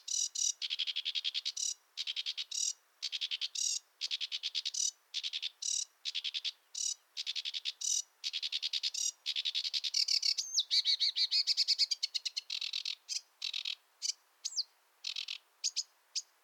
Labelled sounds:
Sedge Warbler (Acrocephalus schoenobaenus)
- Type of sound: song